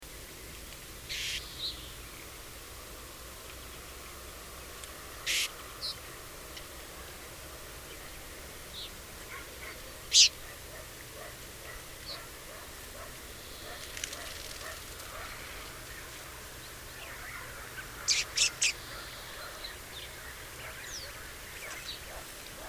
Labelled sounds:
Common Reed Bunting (Emberiza schoeniclus)
- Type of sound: call, call conflict
- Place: Modlin - Estuary of Narew and Wkra Rivers, Poland
- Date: 2011-03-13 11:00